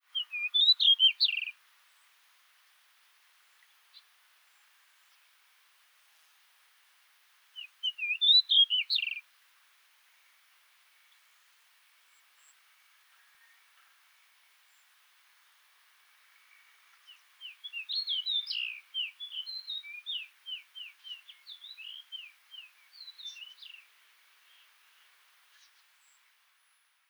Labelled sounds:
Pied Bush Chat (Saxicola caprata)
- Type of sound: song
- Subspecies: burmanicus
- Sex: male
- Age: adult
- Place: That Luang lake & fields, Vientiane Prefecture, Laos
- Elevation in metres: 160
- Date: 2020-04-26 08:00
- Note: Singing while perched on mud mound, then flying off and singing in flight (00:17)